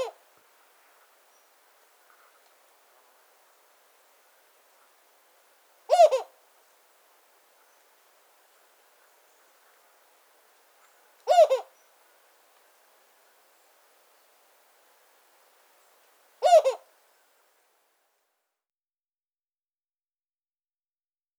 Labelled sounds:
Jocotoco Antpitta (Grallaria ridgelyi)
- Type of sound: call